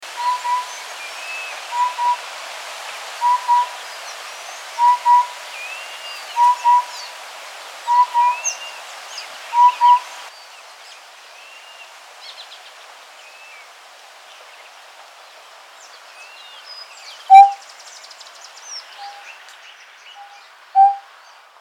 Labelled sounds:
Tropical Boubou (Laniarius major)
- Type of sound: call
- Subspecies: ambiguus
- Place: PDs Patch, W of Arusha, Arusha Region, Tanzania
- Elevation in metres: 1400
- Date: 2017-11-07 11:10